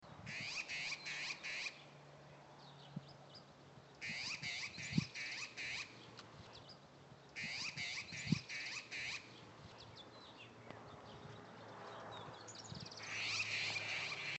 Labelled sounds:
Asir Magpie (Pica asirensis)
- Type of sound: alarm call, call
- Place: Aseer Province, Saudi Arabia
- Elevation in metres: 1100
- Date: 2015-05-29 10:00
- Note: At Al Dahnah waterfall